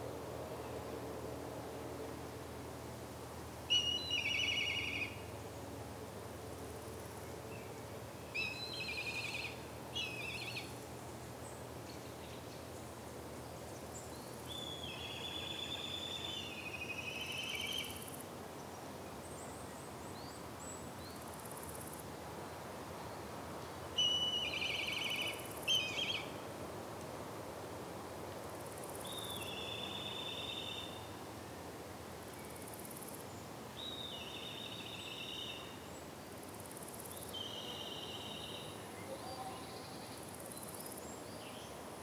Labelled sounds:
Black Kite (Milvus migrans)
- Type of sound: call